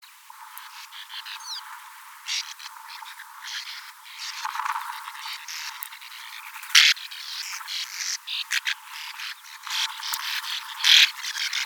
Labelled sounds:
Pale Martin (Riparia diluta)
- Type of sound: alarm call, call, flight call, song
- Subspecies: diluta
- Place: Alat District, Bukhara Province, Uzbekistan
- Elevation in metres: 190
- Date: 2014-05-09 13:30